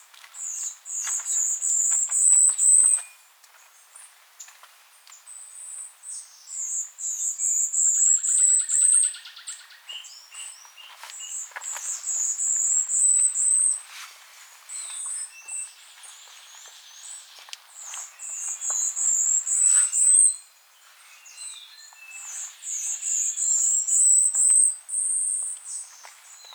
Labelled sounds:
Tanager Finch (Oreothraupis arremonops)
- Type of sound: song
- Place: Montezuma Peak Road, Pueblo Rico, Risaralda, W Andes - Tatama National Park, Colombia
- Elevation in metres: 1600
- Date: 2020-01-29 06:15